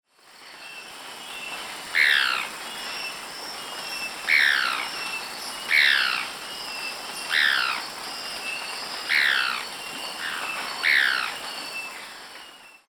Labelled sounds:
Bicolored Antbird (Gymnopithys bicolor)
- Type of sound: call
- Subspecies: aequatorialis
- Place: Esmeraldas: Majua, Río Cayapas, Ecuador
- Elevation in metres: 50